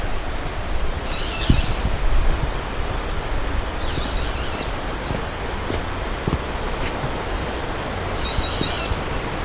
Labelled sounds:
Boat-billed Flycatcher (Megarynchus pitangua)
- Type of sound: call?
- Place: Tunnel near Tarapoto, San Martin, Peru
- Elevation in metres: 450
- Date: 2006-09-26 16:30